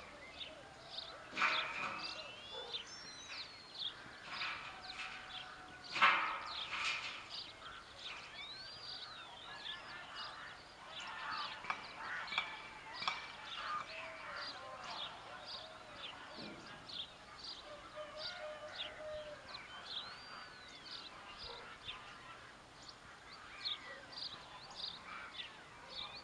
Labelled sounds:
Common Starling (Sturnus vulgaris)
- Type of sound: song